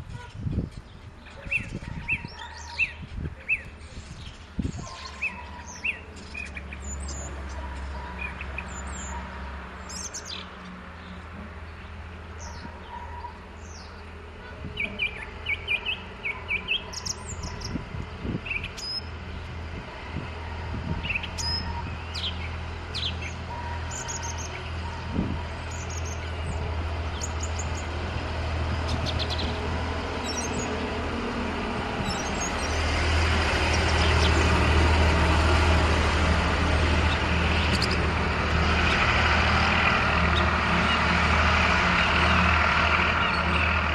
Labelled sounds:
Song Thrush (Turdus philomelos)
- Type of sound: song